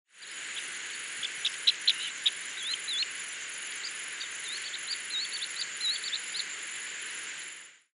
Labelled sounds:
Ethiopian Bee-eater (Merops lafresnayii)
- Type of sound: call, song
- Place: Gibe gorge area, Ethiopia
- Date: 2015-12-19 17:00